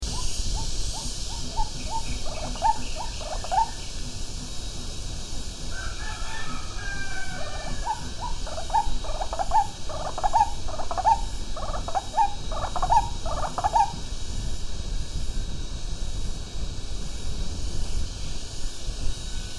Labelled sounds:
White-breasted Waterhen (Amaurornis phoenicurus)
- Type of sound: song
- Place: Villa Sawah Guesthouse, Penestanan, Ubud, Bali, Indonesia
- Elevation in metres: 200
- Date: 2016-03-09 08:00
- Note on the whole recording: Extended cut of whimpery song(?) perched in palms near rice paddies adjacent to guesthouse. Vocalization gets quiet in segments, also some house noise at times (water pump, AC unit, etc.)